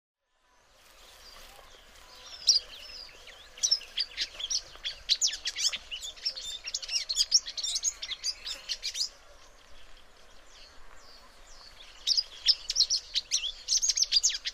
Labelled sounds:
African Blue Flycatcher (Elminia longicauda)